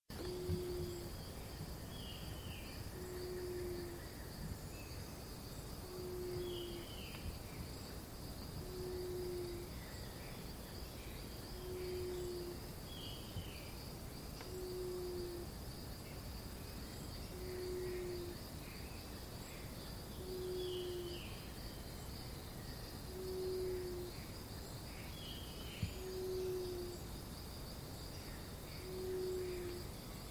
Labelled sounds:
Ruddy Quail-Dove (Geotrygon montana)
- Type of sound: song
- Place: Pantiacolla Lodge, Madre de Dios, Peru
- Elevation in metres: 400
- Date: 1998-10-01 05:30
- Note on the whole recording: Recorded with a Marantz PMD222 with an Audio Technica AT831b mounted to a parabola